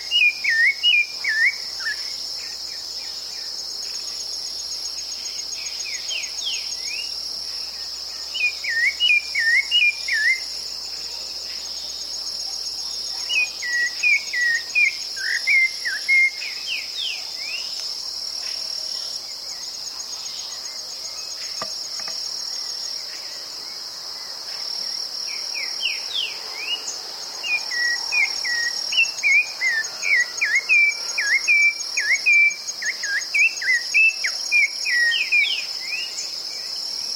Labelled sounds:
Rufous-bellied Thrush (Turdus rufiventris)
- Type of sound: song